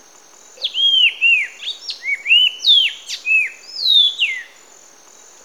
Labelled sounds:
Mottled Berryhunter (Rhagologus leucostigma)
- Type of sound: song
- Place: Mingre Village, Indonesia
- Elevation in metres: 1697
- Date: 2019-08-09 10:46